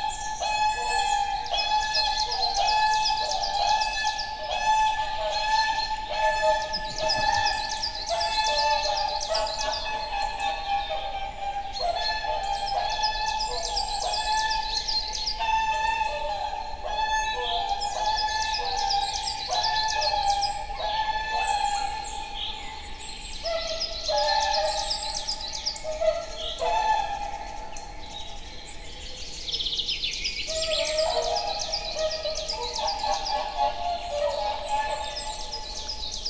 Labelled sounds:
Whooper Swan (Cygnus cygnus)